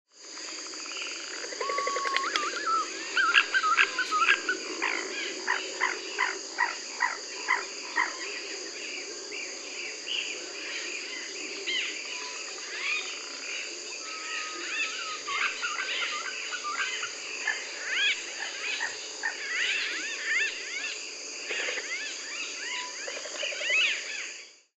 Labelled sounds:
African Green Pigeon (Treron calvus)
- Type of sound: call and song
- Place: Shakawe River Lodge area, Botswana
- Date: 2016-11-20 18:00